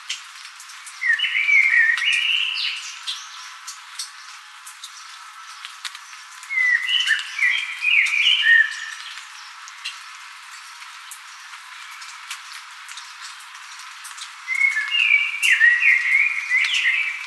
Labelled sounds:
Common Blackbird (Turdus merula)
- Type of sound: song